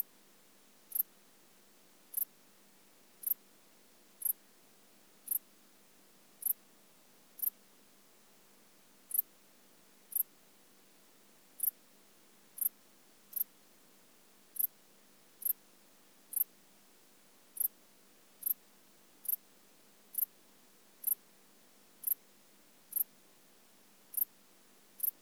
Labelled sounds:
Fischer's Bush-cricket (Pholidoptera fallax)
- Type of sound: calling song